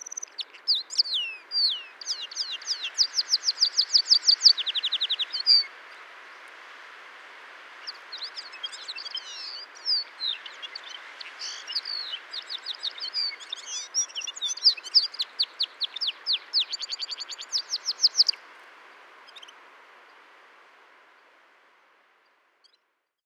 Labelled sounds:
Atlantic Canary (Serinus canaria)
- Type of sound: song